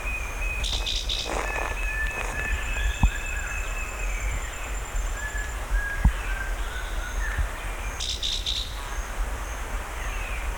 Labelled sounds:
Golden-sided Euphonia (Euphonia cayennensis)
- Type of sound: calls? male
- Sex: male
- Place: Rio Grande, Sierra de Imataca, Bolivar, Venezuela
- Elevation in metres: 320
- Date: 1994-07-15